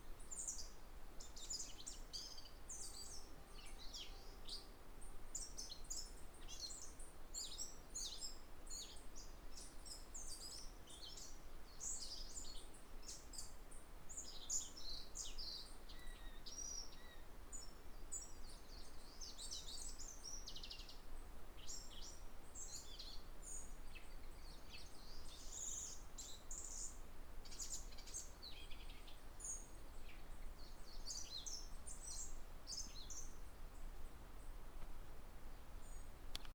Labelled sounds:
Asian Brown Flycatcher (Muscicapa dauurica)
- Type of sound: song